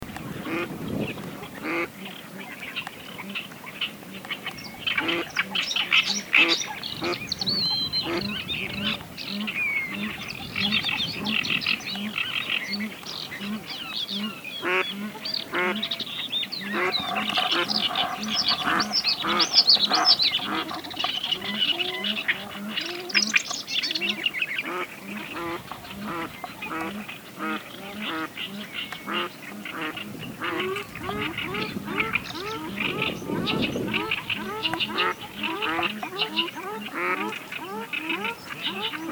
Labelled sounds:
Eastern Spot-billed Duck (Anas zonorhyncha)
- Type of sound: call
- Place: Elsen Tasarkhai wetland, Tariat, Arkhangai, Mongolia
- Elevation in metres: 2100
- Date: 2017-06-02 11:29